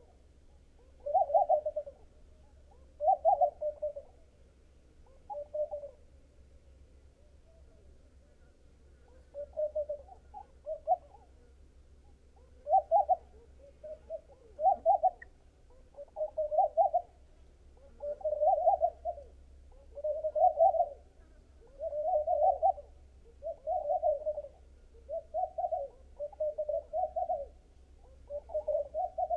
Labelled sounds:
Laughing Dove (Spilopelia senegalensis)
- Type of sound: song